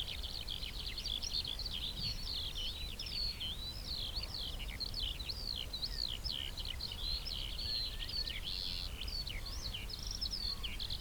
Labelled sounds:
Eurasian Skylark (Alauda arvensis)
- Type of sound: song